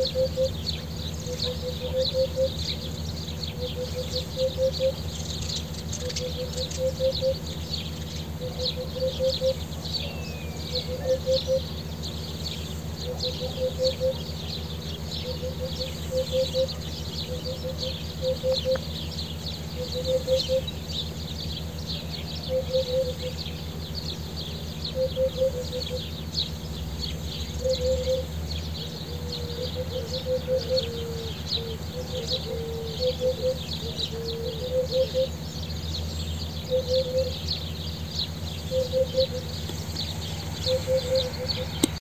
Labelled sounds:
Eurasian Hoopoe (Upupa epops)
- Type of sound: song